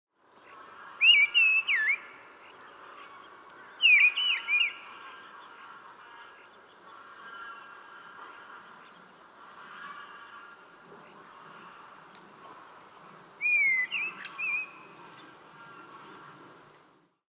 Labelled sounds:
Mistle Thrush (Turdus viscivorus)
- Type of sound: song
- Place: Kalmthout, Antwerpen, Vlaanderen, Belgium
- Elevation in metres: 20
- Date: 2018-01-30 11:00
- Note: In predominantly pine forest